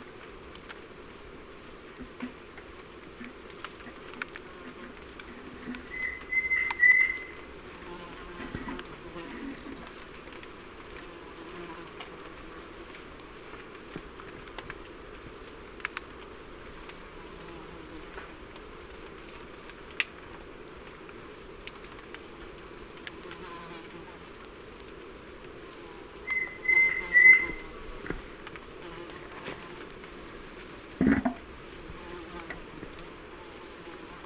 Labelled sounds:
Yellow-breasted Antpitta (Grallaria flavotincta)
- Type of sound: song